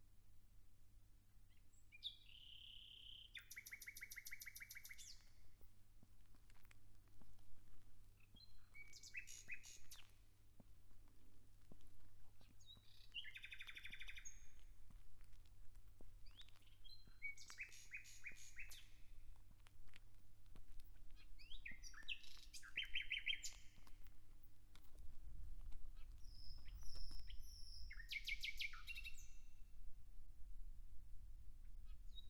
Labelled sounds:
Common Nightingale (Luscinia megarhynchos)
- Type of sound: song